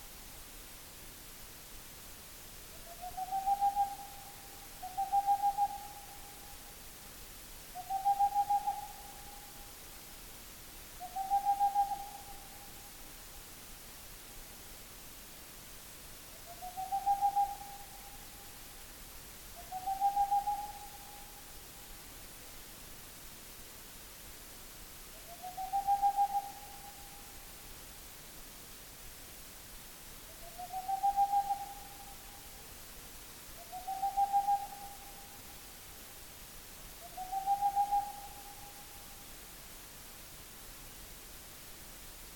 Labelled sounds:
Boreal Owl (Aegolius funereus)
- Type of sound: song